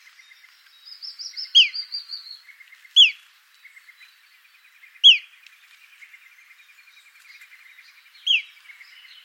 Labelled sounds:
Pale-tipped Inezia (Inezia caudata)
- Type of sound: call
- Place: Riohacha, La Guajira, Colombia
- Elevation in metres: 0
- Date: 2016-12-11 07:30